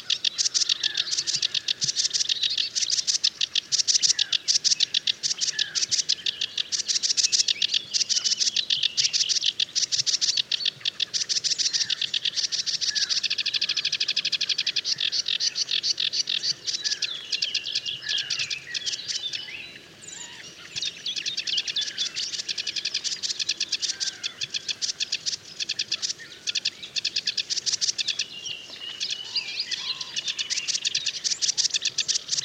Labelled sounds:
Sedge Warbler (Acrocephalus schoenobaenus)
- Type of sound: song